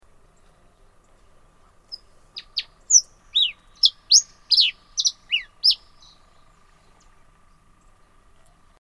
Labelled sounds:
Slender-billed Finch (Xenospingus concolor)
- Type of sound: song
- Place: Valle de Chaca, XV Region, Chile
- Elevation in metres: 120
- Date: 2011-11-19 08:00